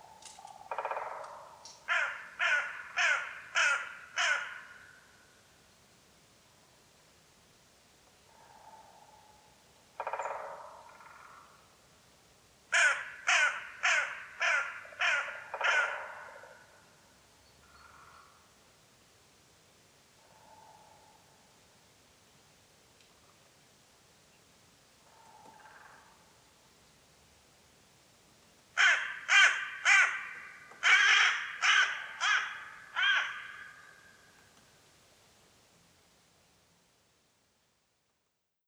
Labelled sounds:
Hooded Crow (Corvus cornix)
- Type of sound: call